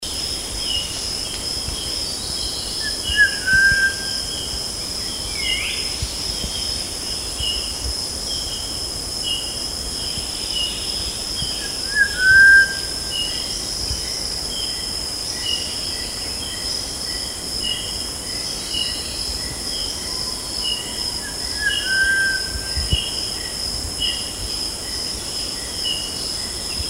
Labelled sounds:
Dark-throated Oriole (Oriolus xanthonotus)
- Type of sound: song
- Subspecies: consobrinus
- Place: Borneo Rainforest Lodge, Danum Valley, Sabah, Borneo, Malaysia
- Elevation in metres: 500
- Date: 2009-08-11 11:00
- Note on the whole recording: A long series of song notes dragging out from one bird in the canopy above us. Both male and female seen